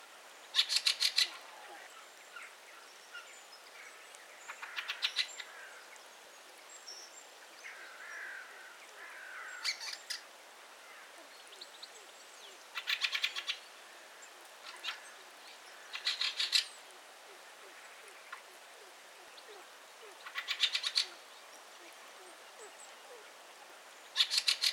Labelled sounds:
Fieldfare (Turdus pilaris)
- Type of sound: call, flight call
- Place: Underhill Farm, Peak National Park, Staffordshire, England, United Kingdom
- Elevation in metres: 340
- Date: 2017-11-09 10:30